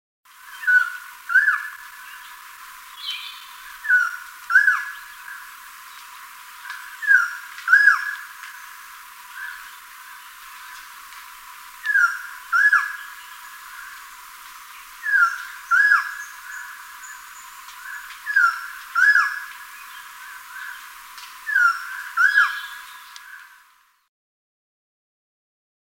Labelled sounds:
Crested Quetzal (Pharomachrus antisianus)
- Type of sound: ? call
- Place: Colombia